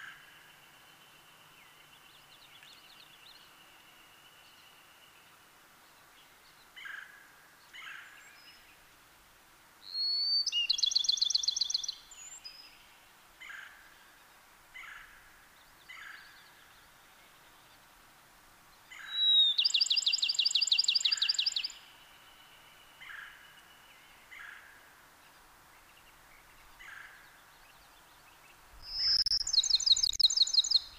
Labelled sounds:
Bachman's Sparrow (Peucaea aestivalis)
- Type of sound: song